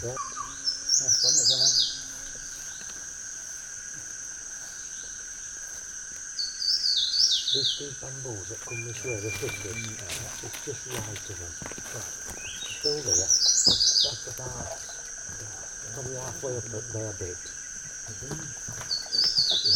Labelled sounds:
Limestone Leaf Warbler (Phylloscopus calciatilis)
- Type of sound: song
- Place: Nonggang Natural Reserve, Guangxi, China
- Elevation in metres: 240
- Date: 2017-05-05 07:00